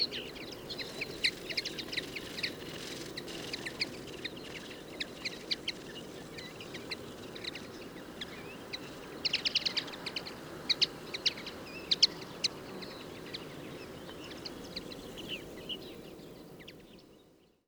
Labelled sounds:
Common Linnet (Linaria cannabina)
- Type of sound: flight call
- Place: Chateaulin, Finistère, Bretagne, France
- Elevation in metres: 70
- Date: 2019-08-01 18:31